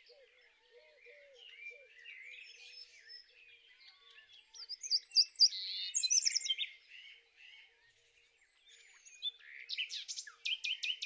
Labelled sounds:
Common Blackbird (Turdus merula)